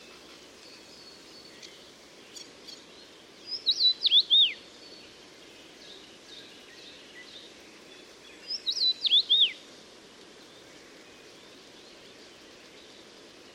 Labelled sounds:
Common Rosefinch (Carpodacus erythrinus)
- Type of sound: song
- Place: Bialowieza near Narewka river, Poland